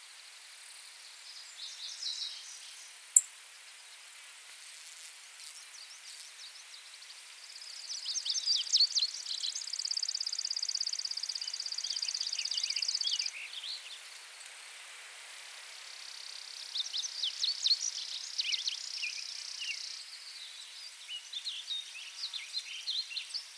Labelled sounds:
Chipping Sparrow (Spizella passerina)